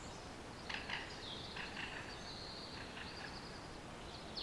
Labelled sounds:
Common Moorhen (Gallinula chloropus)
- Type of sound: nocturnal flight call
- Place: Great Britain (near London), Greater London, England, United Kingdom
- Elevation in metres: 70
- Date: 2021-02-27 04:50